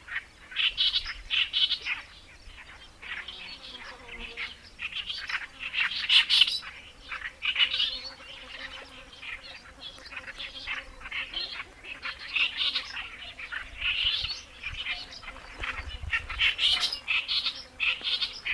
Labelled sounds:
Clamorous Reed Warbler (Acrocephalus stentoreus)
- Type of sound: song